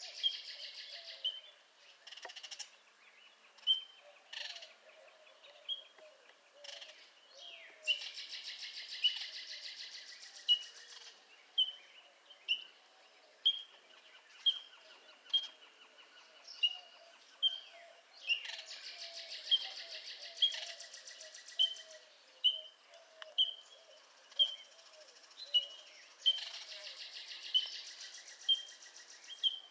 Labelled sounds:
Streak-backed Oriole (Icterus pustulatus)
- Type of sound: song